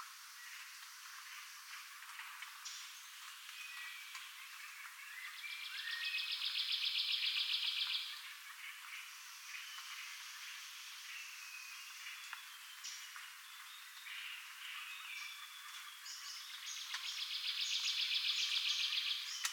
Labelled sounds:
Evergreen Forest Warbler (Bradypterus lopezi)
- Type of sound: song